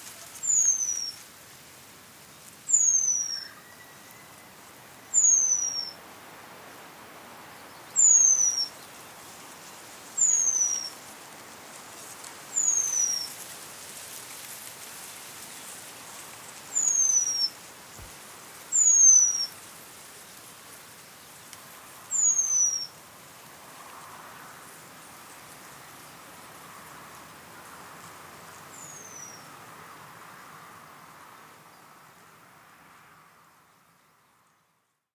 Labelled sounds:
Eurasian Penduline Tit (Remiz pendulinus)
- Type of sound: song